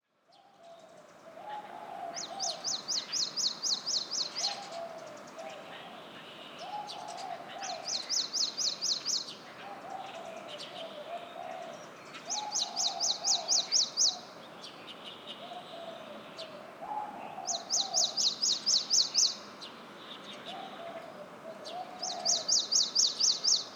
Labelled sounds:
Japanese Tit (Parus minor)
- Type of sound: song
- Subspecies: minor
- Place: Tianlin Community, Shanghai, China
- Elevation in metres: 10
- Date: 2023-03-01 07:53